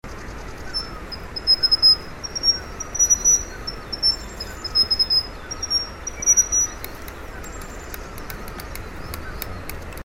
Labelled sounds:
Spotted Elachura (Elachura formosa)
- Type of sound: song
- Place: trongsa, Bhutan
- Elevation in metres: 1100
- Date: 2011-08-04 9:30